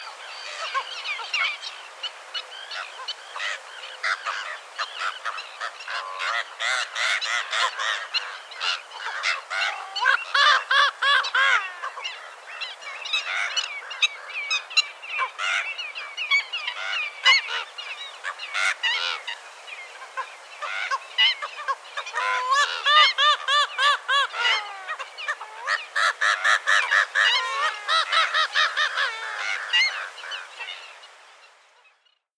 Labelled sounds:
Slender-billed Gull (Chroicocephalus genei)
- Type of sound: call
- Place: Cagliari, Provincia di Cagliari, Sardegna, Italy
- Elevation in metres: 0
- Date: 2017-05-08 08:30